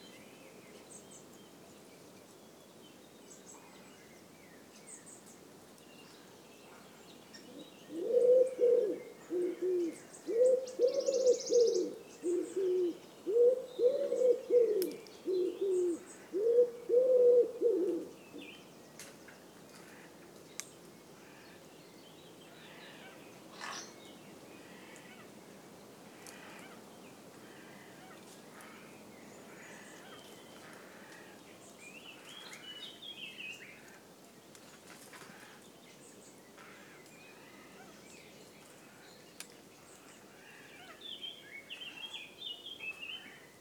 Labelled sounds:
Common Wood Pigeon (Columba palumbus)
- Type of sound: song